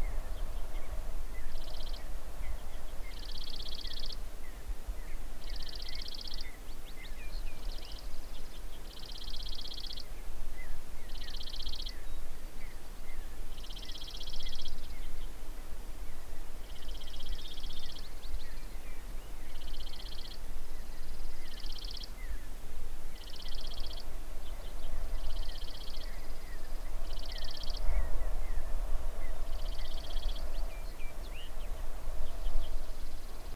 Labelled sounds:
Chipping Sparrow (Spizella passerina)
- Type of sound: song